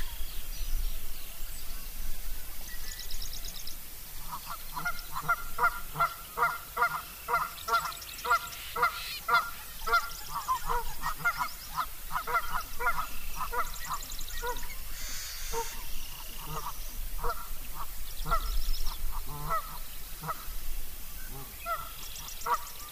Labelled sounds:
American Bittern (Botaurus lentiginosus)
- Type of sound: song